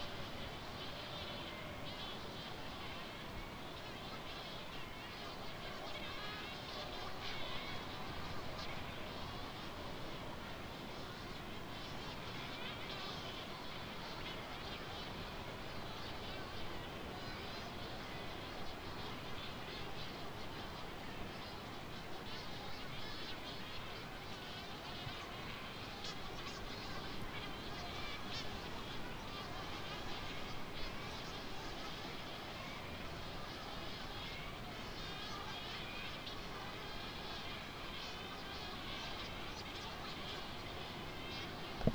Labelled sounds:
Cory's Shearwater (Calonectris borealis)